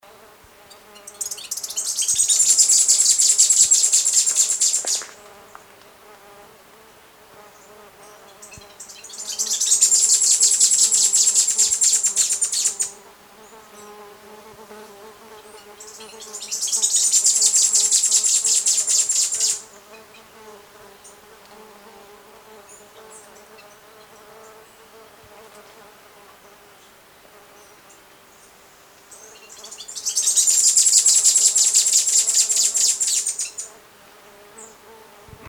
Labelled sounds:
Western Hemispingus (Sphenopsis ochracea)
- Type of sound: song
- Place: Nono-Mindo Road, Pichincha, Ecuador
- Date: 2009-05-30 15:00
- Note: Pair duetting in response to playback